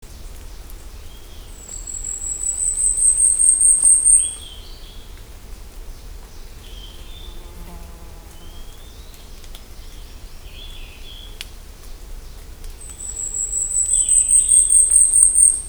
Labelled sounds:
Asian Stubtail (Urosphena squameiceps)
- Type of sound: song
- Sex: male
- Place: Gornyy Khutor, Chernigovskiy rayon, Primorskiy kray, Russian Federation
- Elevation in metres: 180
- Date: 2015-05-21 07:30